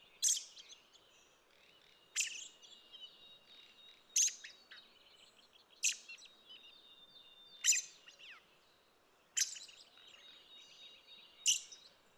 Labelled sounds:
Red-throated Thrush (Turdus ruficollis)
- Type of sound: song
- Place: Ider Gol, Mongolia
- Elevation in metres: 2230
- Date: 2013-05-25 04:55